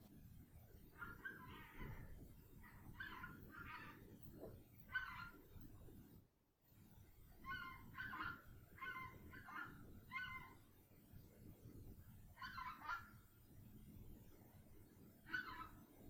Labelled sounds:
Greater White-fronted Goose (Anser albifrons)
- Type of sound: nocturnal flight call
- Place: Region Hannover (near Uetze), Niedersachsen, Germany
- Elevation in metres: 60
- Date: 2020-10-14 03:00